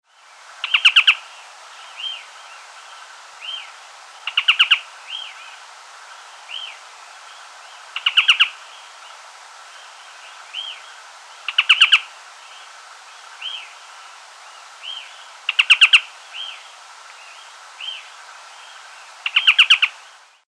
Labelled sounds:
Ochre-flanked Tapaculo (Eugralla paradoxa)
- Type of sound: song
- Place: PN Lanin, Lago Tromen, Neuquen, Argentina
- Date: 2004-07-02